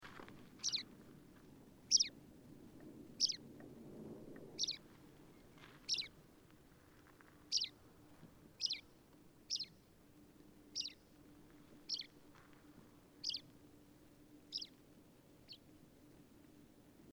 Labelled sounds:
Tawny Pipit (Anthus campestris)
- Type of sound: flight call
- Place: Al Madinah Province, Saudi Arabia
- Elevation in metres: 80
- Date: 2018-11-13 10:00